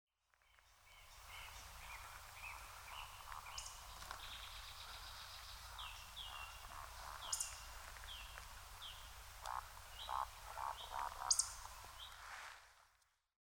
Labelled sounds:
Eurasian Woodcock (Scolopax rusticola)
- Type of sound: song
- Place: Bant, Noordoostpolder, Flevoland, Netherlands
- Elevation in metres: 10
- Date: 2017-05-25 04:00